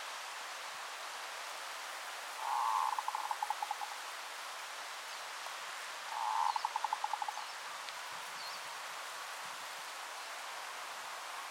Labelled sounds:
Zebra Dove (Geopelia striata)